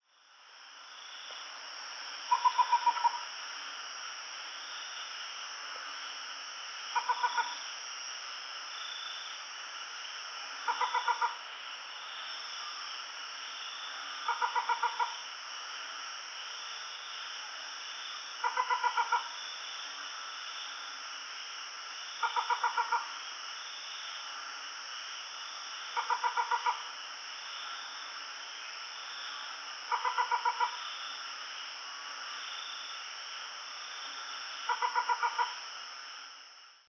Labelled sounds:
Red-legged Crake (Rallina fasciata)
- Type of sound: call
- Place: BirdLife International (Asia) Office, Singapore
- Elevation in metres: 10
- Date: 2021-03-29 22:30